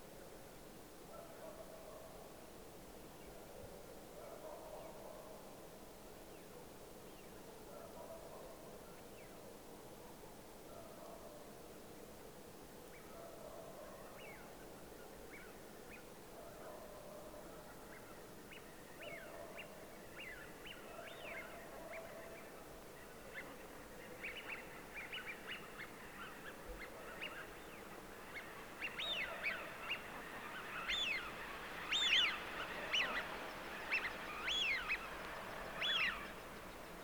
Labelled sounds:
Tawny Owl (Strix aluco)
- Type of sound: call